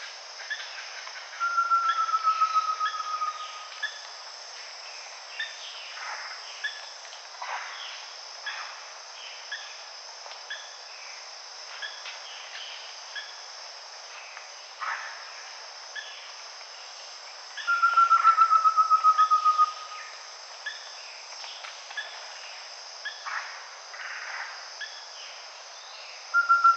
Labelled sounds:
Amazonian Pygmy Owl (Glaucidium hardyi)
- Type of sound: song